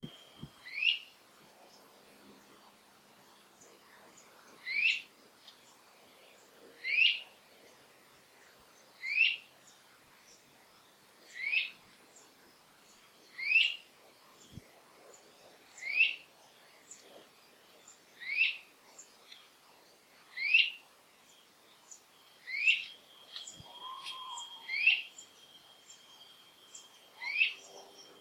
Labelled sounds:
Great Crested Flycatcher (Myiarchus crinitus)
- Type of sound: call
- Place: Parque Bicentenario, El Salvador
- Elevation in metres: 850
- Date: 2014-03-21 07:30